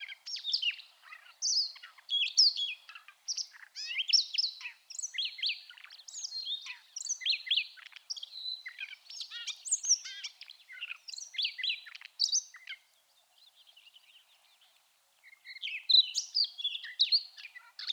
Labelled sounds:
Siberian Rubythroat (Calliope calliope)
- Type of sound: song
- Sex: male
- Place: Dzhidinsky District, Buryatiya Republits, Russian Federation
- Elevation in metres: 1400
- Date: 2019-05-31 08:30